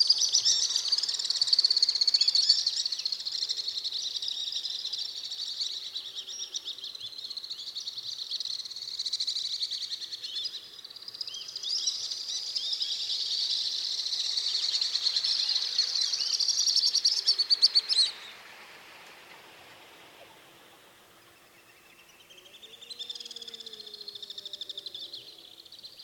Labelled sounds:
Alpine Swift (Tachymarptis melba)
- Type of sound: flight call